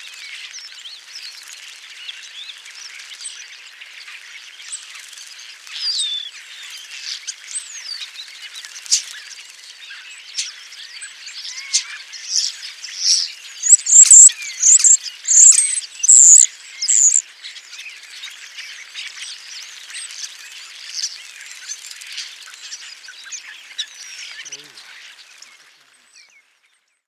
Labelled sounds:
Common Starling (Sturnus vulgaris)